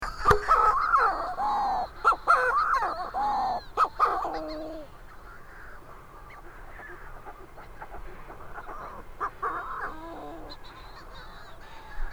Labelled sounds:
Manx Shearwater (Puffinus puffinus)
- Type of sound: call
- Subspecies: puffinus
- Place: Aberdaron, Gwynedd, Wales, United Kingdom
- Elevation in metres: 20
- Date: 2022-07-03 00:00